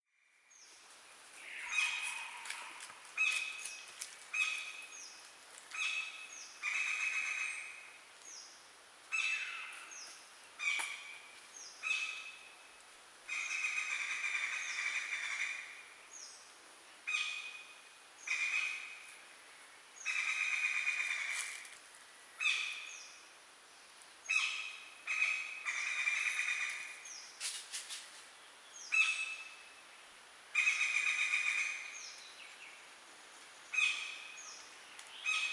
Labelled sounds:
White-bellied Woodpecker (Dryocopus javensis)
- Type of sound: call
- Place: Sairandhri, Silent Valley NP, Palakkad, Kerala, India
- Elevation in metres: 1000
- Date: 2017-12-29 11:00
- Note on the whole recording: On top of a tall tree. Male bird